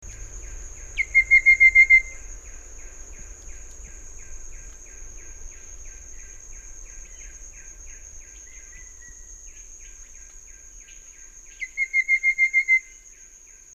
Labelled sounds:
Buff-chested Babbler (Cyanoderma ambiguum)
- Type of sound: song
- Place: Bhalukpong, Arunachal Pradesh, India
- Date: 2006-03-31